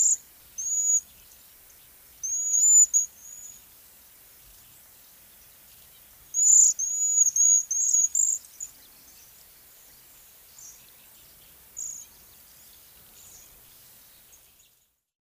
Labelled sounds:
Cedar Waxwing (Bombycilla cedrorum)